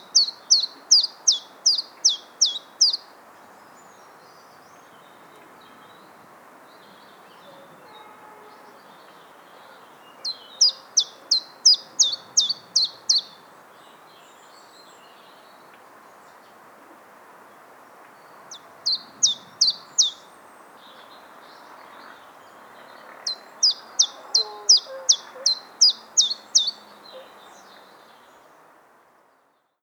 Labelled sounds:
Common Chiffchaff (Phylloscopus collybita)
- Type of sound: song